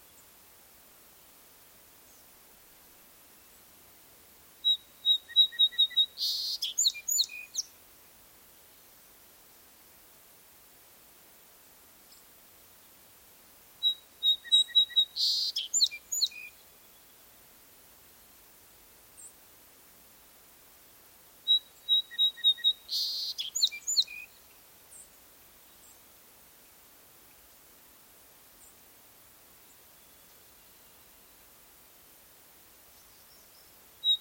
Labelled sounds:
Song Sparrow (Melospiza melodia)
- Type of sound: song